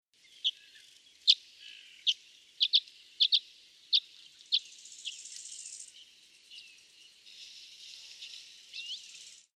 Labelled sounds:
Lesser Redpoll (Acanthis cabaret)
- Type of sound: call
- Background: (Achtergrond: Kauw)
- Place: Achterhaven Zeebrugge, West-Vlaanderen, Belgium
- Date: 2007-09-30 12:05